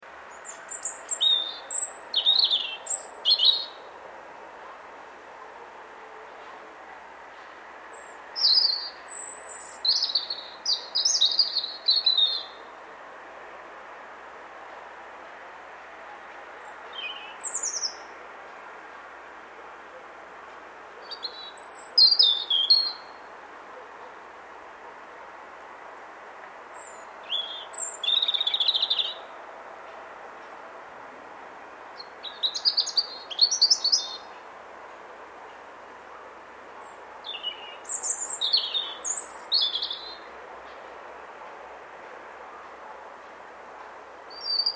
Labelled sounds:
European Robin (Erithacus rubecula)
- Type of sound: song
- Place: Praia de Broña, Outes, A Coruña, Galicia, Spain
- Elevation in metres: 10
- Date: 2021-11-19 17:00